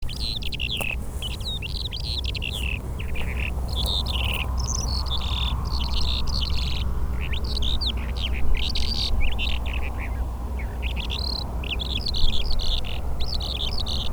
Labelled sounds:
Calandra Lark (Melanocorypha calandra)
- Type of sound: song
- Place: Dubovka, Dubovskiy rayon, Volgogradskaya oblast', Russian Federation
- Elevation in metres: 60
- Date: 2017-04-17 04:00